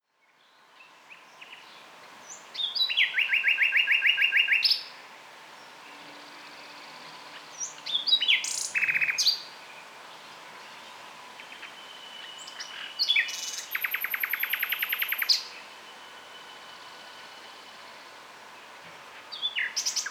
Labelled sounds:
Common Nightingale (Luscinia megarhynchos)
- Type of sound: song
- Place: Manduel, Gard, Occitanie [Localisation communale], France
- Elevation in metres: 50
- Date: 2020-05-27 08:30